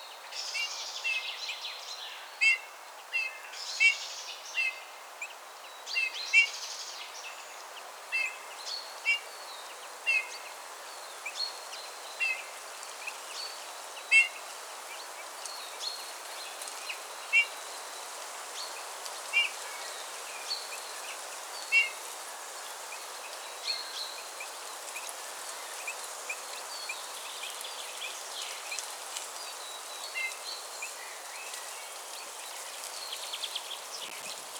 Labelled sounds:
Eurasian Bullfinch (Pyrrhula pyrrhula)
- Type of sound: call